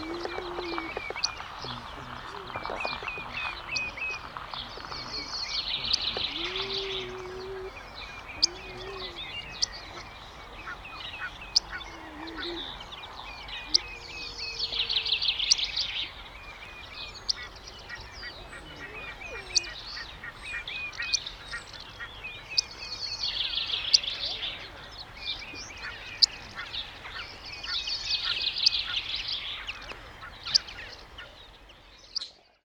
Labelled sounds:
Corn Bunting (Emberiza calandra)
- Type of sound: call